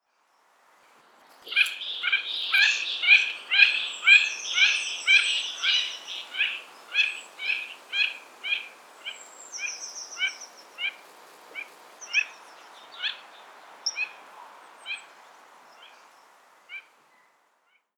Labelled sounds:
Mandarin Duck (Aix galericulata)
- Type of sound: call, flight call
- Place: Doetinchem, Doetinchem, Gelderland, Netherlands
- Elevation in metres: 20
- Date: 2021-03-21 10:10